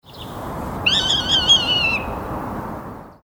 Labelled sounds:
Swainson's Hawk (Buteo swainsoni)
- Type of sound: flight call
- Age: adult
- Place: Inglewood Bird Sanctuary, Calgary, Alberta, Canada
- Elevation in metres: 1000
- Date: 2022-07-19 06:15
- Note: Bird took off from the top of a tree and called once. Rather heavy noice reduction due to nearby highway